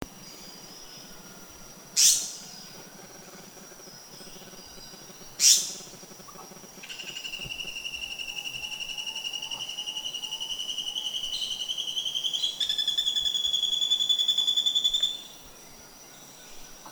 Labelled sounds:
Black-cheeked Gnateater (Conopophaga melanops)
- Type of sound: call, song
- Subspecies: nigrifrons
- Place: Itanagra, Bahia, Brazil
- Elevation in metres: 50
- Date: 2014-03-26 06:00